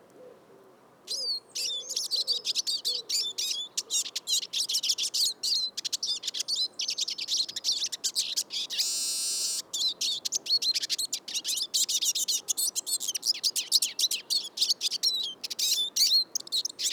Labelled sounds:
Eurasian Siskin (Spinus spinus)
- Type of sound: song